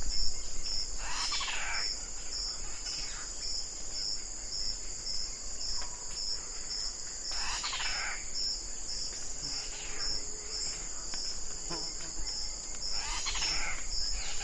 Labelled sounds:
Squirrel Cuckoo (Piaya cayana)
- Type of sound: call